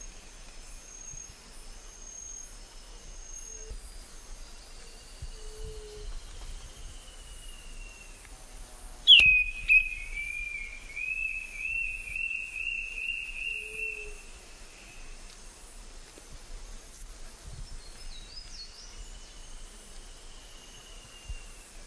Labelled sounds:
Greenish Schiffornis (Schiffornis virescens)
- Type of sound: song